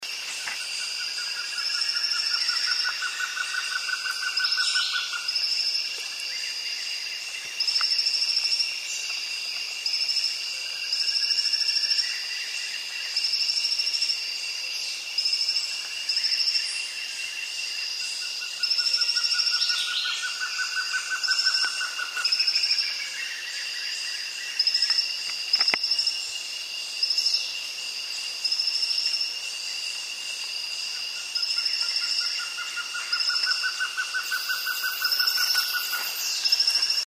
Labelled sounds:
Guianan Trogon (Trogon violaceus)
- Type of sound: song
- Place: Brownsweg, Brokopondo, Suriname
- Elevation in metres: 500
- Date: 2017-11-14 08:08